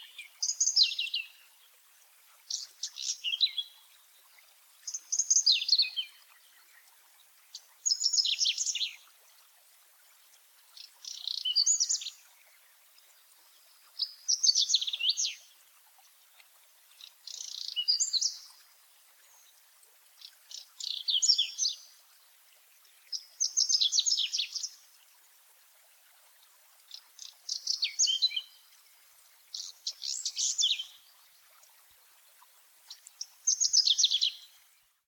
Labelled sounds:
Whinchat (Saxicola rubetra)
- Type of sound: song